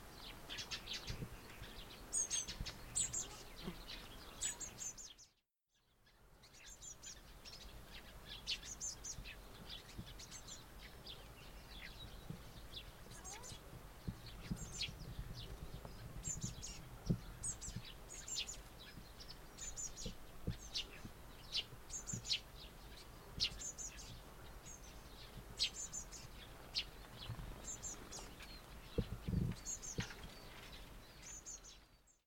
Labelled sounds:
Azure Tit (Cyanistes cyanus)
- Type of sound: call